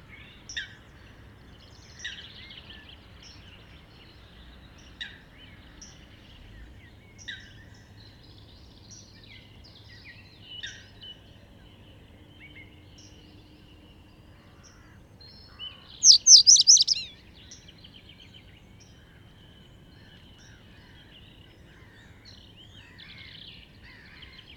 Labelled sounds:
Common Reed Bunting (Emberiza schoeniclus)
- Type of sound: song